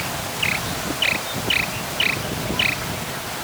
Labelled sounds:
Desert Finch (Rhodospiza obsoleta)
- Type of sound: flight call
- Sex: female, male
- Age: adult
- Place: Birecik, Şanlıurfa, Turkey
- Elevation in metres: 750
- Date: 2023-05-10 07:00